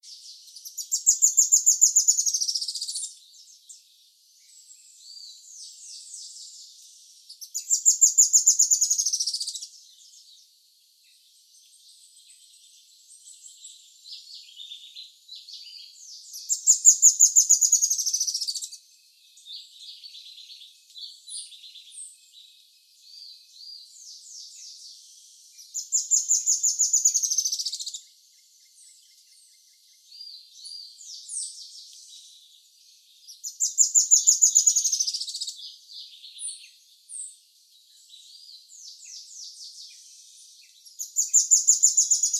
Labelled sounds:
Red-faced Spinetail (Cranioleuca erythrops)
- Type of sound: song
- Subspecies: erythrops
- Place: Mindo, Pichincha, Ecuador
- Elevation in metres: 1200
- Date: 2015-02-02 06:30